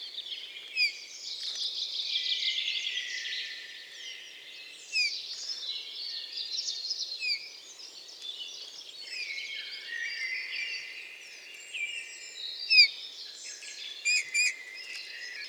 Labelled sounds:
Eurasian Bullfinch (Pyrrhula pyrrhula)
- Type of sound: call
- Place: Bellefontaine, Jura, Bourgogne-Franche-Comté, France
- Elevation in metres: 1100
- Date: 2021-04-23 07:00